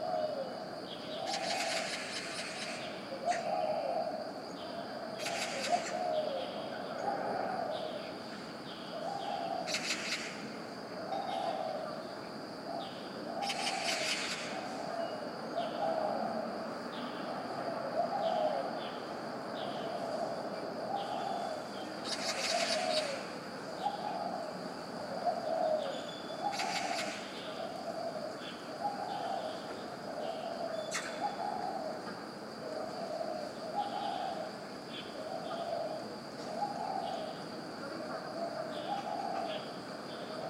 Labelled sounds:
Oriental Magpie (Pica serica)
- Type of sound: call